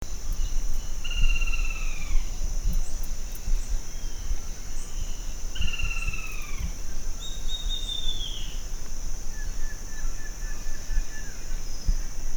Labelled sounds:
Chestnut-crowned Foliage-gleaner (Automolus rufipileatus)
- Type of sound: song
- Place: Ramal Icuriã, Assis Brasil, Acre, Brazil
- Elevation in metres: 320
- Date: 2013-06-26 08:30